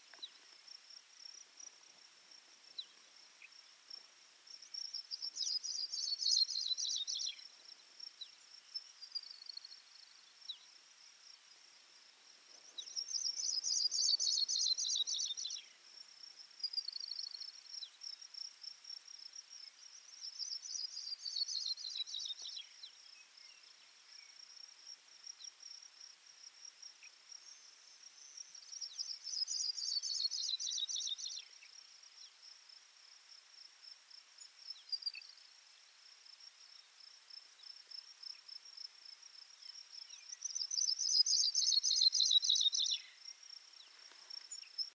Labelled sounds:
Sprague's Pipit (Anthus spragueii)
- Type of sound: flight song